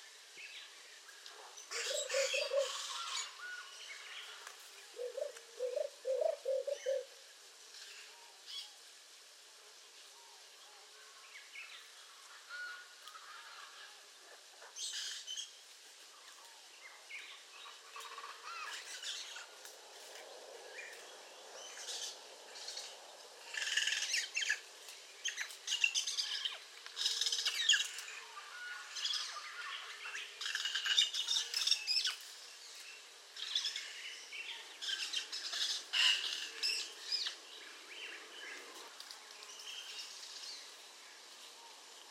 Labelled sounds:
Mexican Cacique (Cassiculus melanicterus)
- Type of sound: call